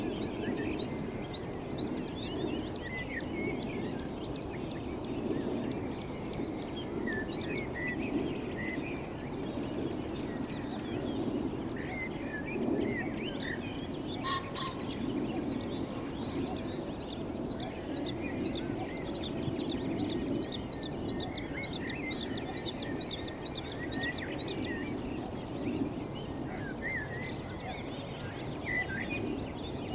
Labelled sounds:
Bluethroat (Luscinia svecica)
- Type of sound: song
- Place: Gosener Wiesen und Seddinsee (Nordost-Teil) (near Berlin), Berlin, Germany
- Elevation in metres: 30
- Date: 2022-05-02 06:06